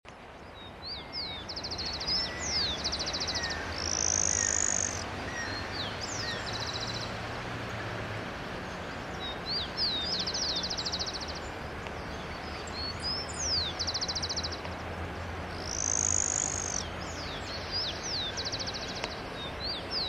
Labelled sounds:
Bay-capped Wren-Spinetail (Spartonoica maluroides)
- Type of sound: song
- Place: Costanera Sur Ecological Reserve, Buenos Aires, Argentina
- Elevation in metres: 10
- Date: 2015-10-29 08:30